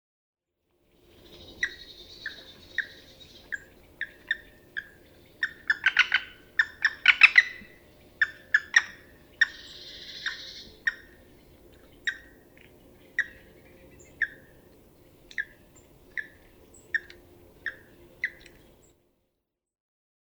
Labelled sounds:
European Green Woodpecker (Picus viridis)
- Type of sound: call
- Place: Rotlia Stange, County of Hedmark, Norway
- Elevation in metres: 150
- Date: 2013-10-12 11:30